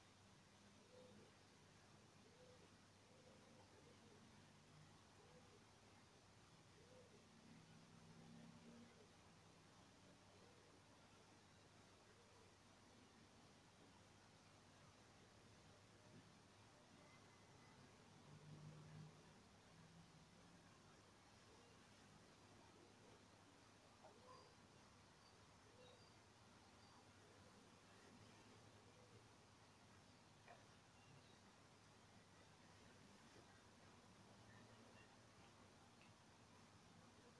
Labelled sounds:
Crested Pigeon (Ocyphaps lophotes)
- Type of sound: call, flight call
- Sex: male
- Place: Faulconbridge, Blue Mountains City Council, New South Wales, Australia
- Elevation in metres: 440
- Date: 2018-11-16 14:54
- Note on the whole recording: See my profile for details of habitat and recordings